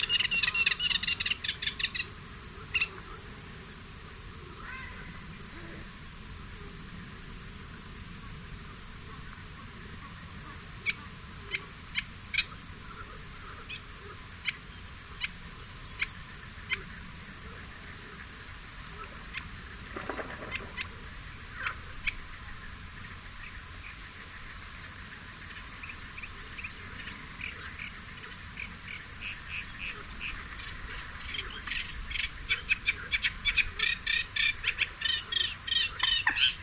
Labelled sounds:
Eurasian Reed Warbler (Acrocephalus scirpaceus)
- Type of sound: song